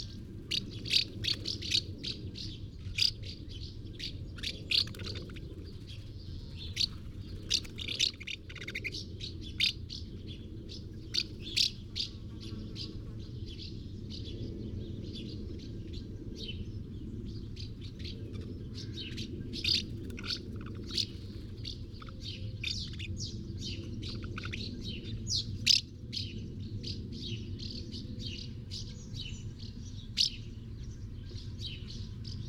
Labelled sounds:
Common House Martin (Delichon urbicum)